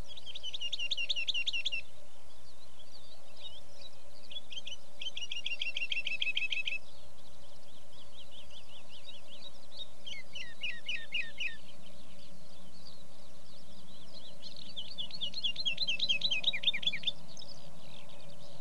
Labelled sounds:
Woodlark (Lullula arborea)
- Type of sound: song